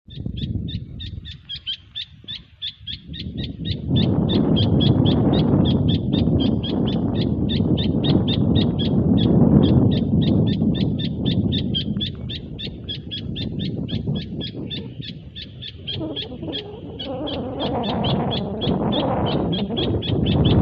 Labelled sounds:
Dark-capped Bulbul (Pycnonotus tricolor)
- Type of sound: call
- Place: Tsavo N. Park, Tsavo N. Park, Taita-Taveta County, Kenya
- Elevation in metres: 1100
- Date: 2020-08-20 18:32
- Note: an excited bird calling in middle branches of a tree